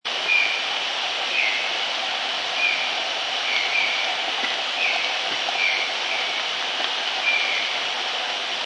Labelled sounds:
Channel-billed Toucan (Ramphastos vitellinus)
- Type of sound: song
- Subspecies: ariel
- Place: Estação Ecológica de Murici, Alagoas, Brazil
- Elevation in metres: 600
- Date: 2003-08-16 07:23